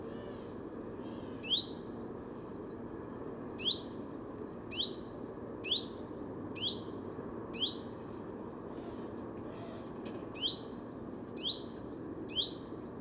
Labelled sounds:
Common Chiffchaff (Phylloscopus collybita)
- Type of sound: call
- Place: Leno, Provincia di Brescia, Lombardia, Italy
- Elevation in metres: 70
- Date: 2023-11-12 07:00